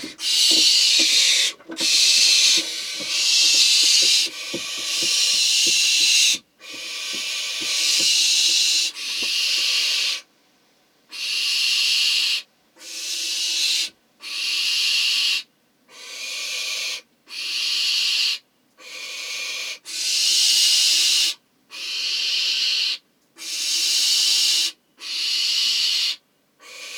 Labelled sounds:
Western Barn Owl (Tyto alba)
- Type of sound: begging call